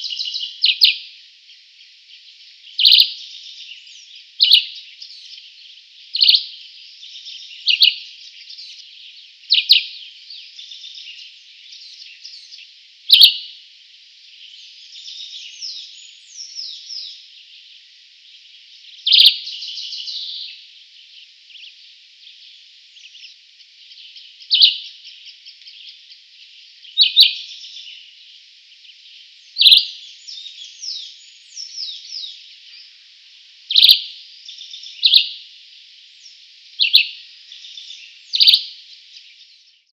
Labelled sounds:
Chivi Vireo (Vireo chivi)
- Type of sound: song